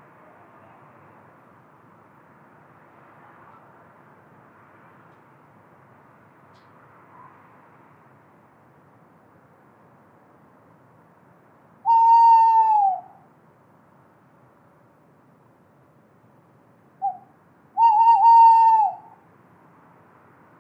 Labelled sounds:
Tawny Owl (Strix aluco)